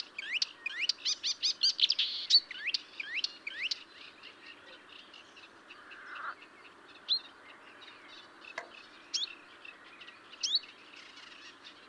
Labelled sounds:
Marsh Warbler (Acrocephalus palustris)
- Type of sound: song